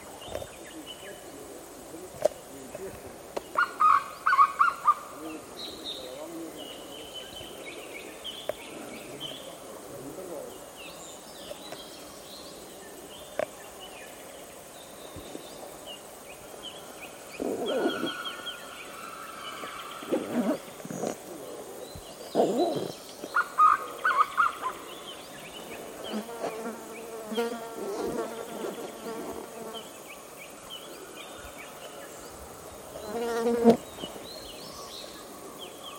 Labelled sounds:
Grey Junglefowl (Gallus sonneratii)
- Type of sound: song
- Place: Tamhini, Pune, India
- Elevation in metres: 600
- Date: 2011-04-09 18:46